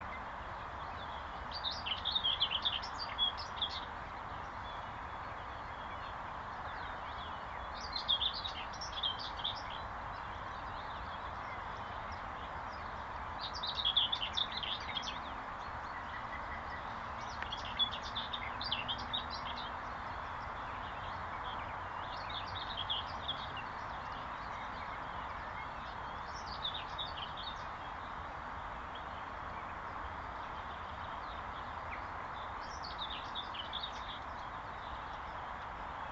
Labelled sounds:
Common Whitethroat (Curruca communis)
- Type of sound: song
- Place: Cheboksary, gorod Cheboksary, Chuvashia, Russian Federation
- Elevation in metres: 180
- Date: 2013-05-28 08:00